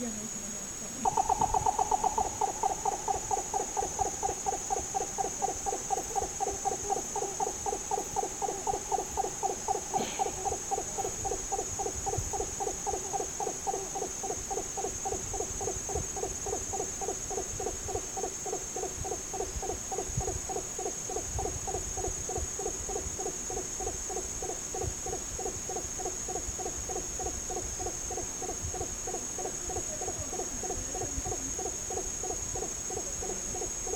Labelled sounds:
Great Blue Turaco (Corythaeola cristata)
- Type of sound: call
- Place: Nyungwe NP, Rwanda
- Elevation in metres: 2100
- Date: 2018-01-21 18:30